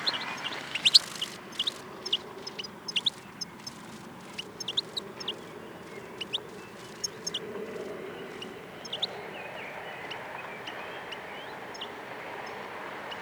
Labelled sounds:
European Goldfinch (Carduelis carduelis)
- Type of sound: call, flight call
- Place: Rogliano, Haute-Corse, Corse, France
- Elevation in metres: 0
- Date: 2019-04-13 07:00